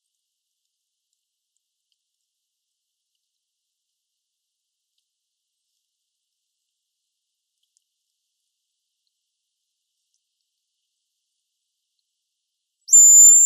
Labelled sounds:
Hazel Grouse (Tetrastes bonasia)
- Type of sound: song